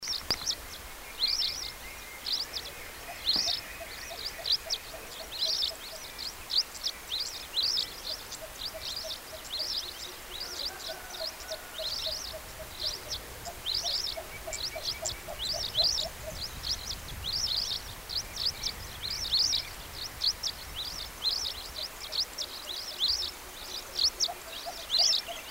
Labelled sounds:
Madagascar Lark (Eremopterix hova)
- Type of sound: song
- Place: Isalo National Park, Isalo, Madagascar
- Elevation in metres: 800
- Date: 2013-11-09 06:00